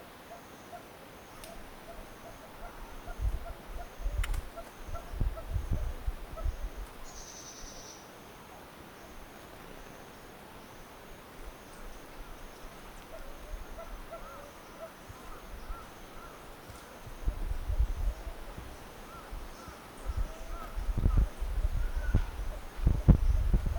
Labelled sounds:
Swinhoe's Pheasant (Lophura swinhoii)